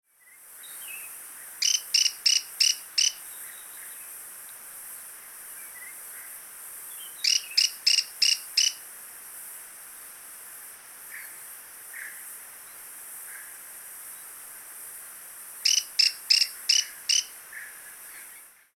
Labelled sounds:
Scale-crested Pygmy Tyrant (Lophotriccus pileatus)
- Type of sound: song
- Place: Cock-of-the-Rock Lodge, San Pedro, Pilcopata Road, Dpto. Cusco, Peru
- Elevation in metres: 1400
- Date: 2016-12-25